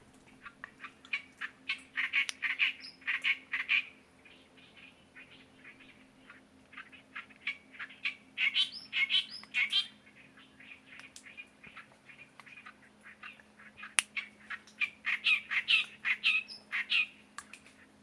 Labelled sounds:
Clamorous Reed Warbler (Acrocephalus stentoreus)
- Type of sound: song
- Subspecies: brunnescens
- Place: Tiab, Hormozgan Province, Iran
- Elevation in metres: 0
- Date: 2019-02-08 09:00